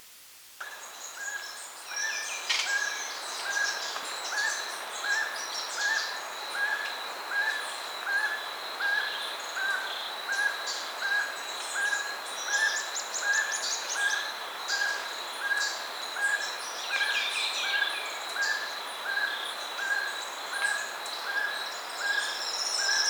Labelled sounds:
Crimson-rumped Toucanet (Aulacorhynchus haematopygus)
- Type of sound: song
- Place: Bremen-Quebrada Guaguas, Vereda Cruces, Filandia, Quindío, Colombia
- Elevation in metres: 1910
- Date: 2008-01-12 07:30